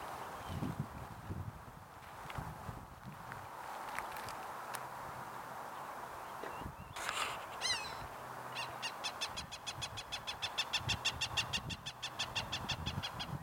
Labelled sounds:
Cooper's Hawk (Accipiter cooperii)
- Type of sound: call